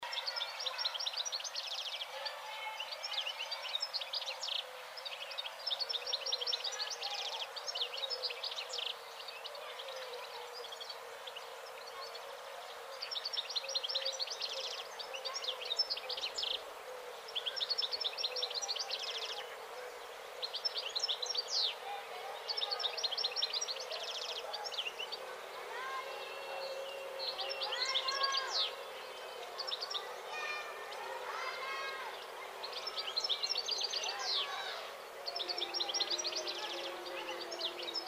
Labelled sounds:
European Goldfinch (Carduelis carduelis)
- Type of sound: call, song
- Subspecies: parva
- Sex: male
- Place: parque del alamillo, sevilla, andalucía, Spain
- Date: 2015-04-06
- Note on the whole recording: urban park with natural vegetation and two lakes. Gran parque periurbano con vegetación autóptona y dos lagunas